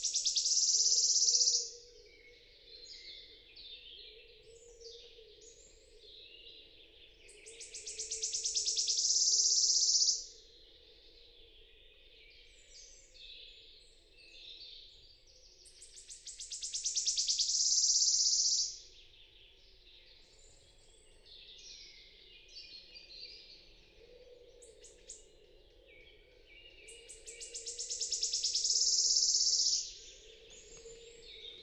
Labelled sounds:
Wood Warbler (Phylloscopus sibilatrix)
- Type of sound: song